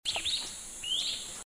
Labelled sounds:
Golden Cuckooshrike (Campochaera sloetii)
- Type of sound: flight call
- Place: Kiunga Km17 on road to Tabubil, Papua New Guinea
- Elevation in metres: 300
- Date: 2009-07-15 16:00